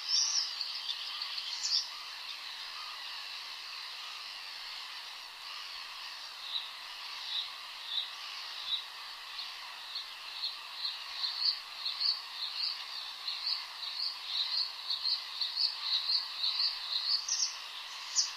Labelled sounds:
Bluethroat (Luscinia svecica)
- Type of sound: song